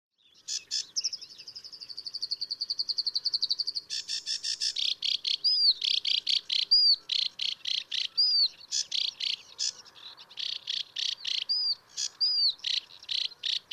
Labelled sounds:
Sedge Warbler (Acrocephalus schoenobaenus)
- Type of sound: song
- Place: Hengstdijk, Hulst, Zeeland, Netherlands
- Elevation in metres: 0
- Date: 2019-05-18 07:30